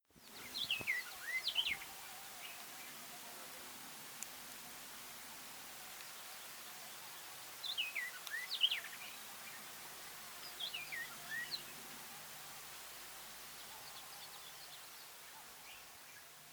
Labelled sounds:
Arabian Warbler (Curruca leucomelaena)
- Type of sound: song
- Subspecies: somaliensis
- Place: Las Geel, Woqooyi Galbeed, Somaliland, Somalia
- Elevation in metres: 1000
- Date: 2014-04-05 10:00